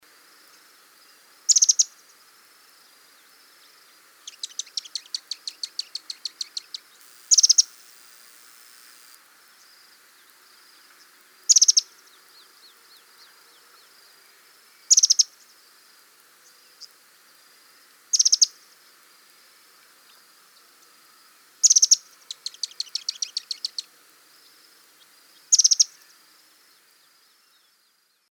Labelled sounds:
White-crested Tyrannulet (Serpophaga subcristata)
- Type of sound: Song
- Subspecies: straminea
- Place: Itirapina, SP, Brazil
- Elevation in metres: 750
- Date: 2001-04-19 08:15
- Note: Single bird on bushes beside railway line through cerrado